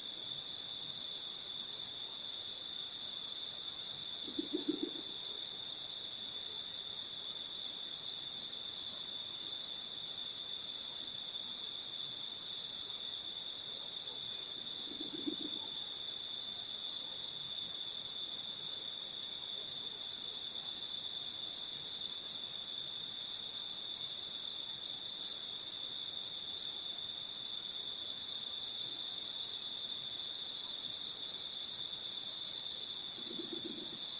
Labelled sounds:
Tawny-browed Owl (Pulsatrix koeniswaldiana)
- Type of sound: song